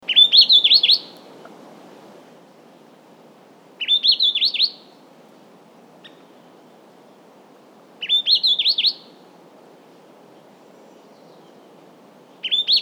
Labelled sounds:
Mishmi Wren-Babbler (Spelaeornis badeigularis)
- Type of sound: song
- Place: Mishmi Hills, nr Tawarigaon (1), Arunachal Pradesh, India
- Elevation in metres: 850
- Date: 2013-04-05 16:10
- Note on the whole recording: Same individual as on XC157917